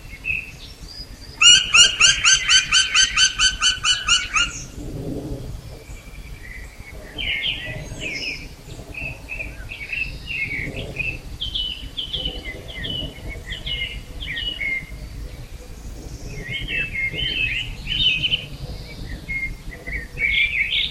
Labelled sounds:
Black Woodpecker (Dryocopus martius)
- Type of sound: song